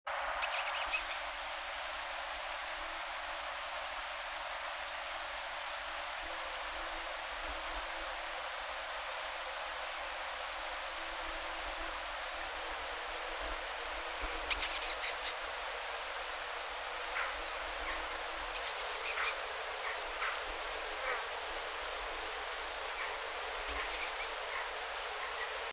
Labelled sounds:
Lesser Kestrel (Falco naumanni)
- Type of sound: flight call
- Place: torreón de san antonio, olivares, sevilla, andalucía, Spain
- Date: 2015-05-12